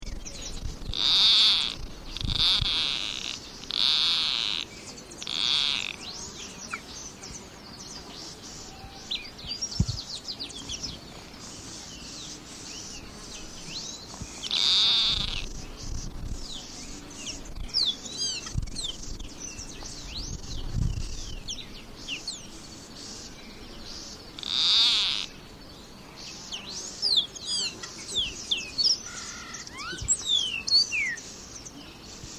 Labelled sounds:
White-tipped Plantcutter (Phytotoma rutila)
- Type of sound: song
- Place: Samaipata, Santa Cruz, Bolivia
- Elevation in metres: 1630
- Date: 1992-12-27